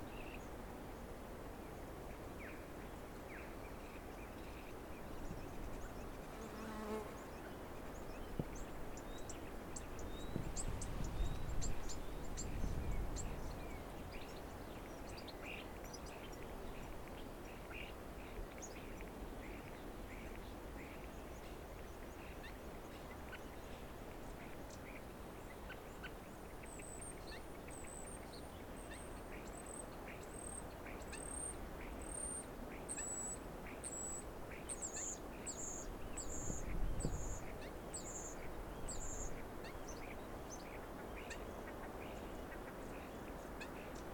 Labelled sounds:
Common Starling (Sturnus vulgaris)